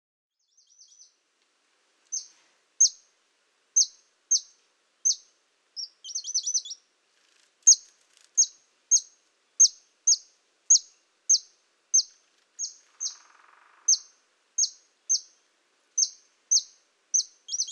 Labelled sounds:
Yellow-bellied Fantail (Chelidorhynx hypoxanthus)
- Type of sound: song and call
- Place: Lower Mandala road, Arrunachal Pradesh, India
- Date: 2018-04-05 16:00